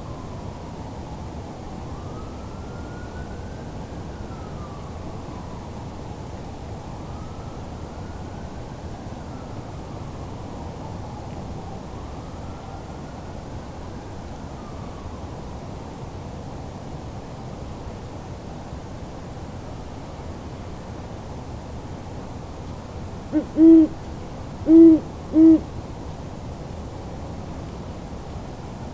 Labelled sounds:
Great Horned Owl (Bubo virginianus)
- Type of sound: call